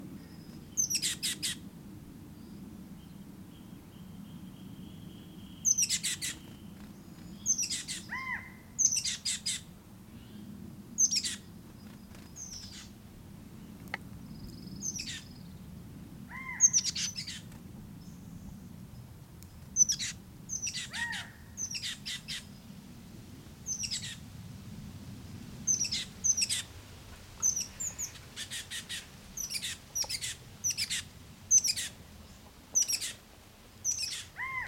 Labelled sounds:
Oak Titmouse (Baeolophus inornatus)
- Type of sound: call
- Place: Blue Ridge Road, Solano County, California, United States
- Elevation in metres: 800
- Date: 2017-05-05 08:30